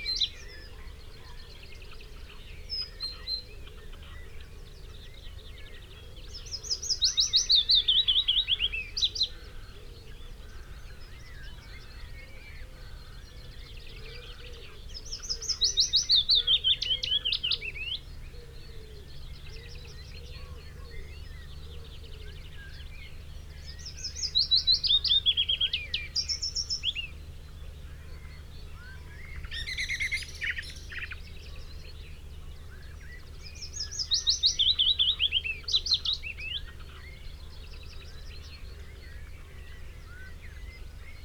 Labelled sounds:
Willow Warbler (Phylloscopus trochilus)
- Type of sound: song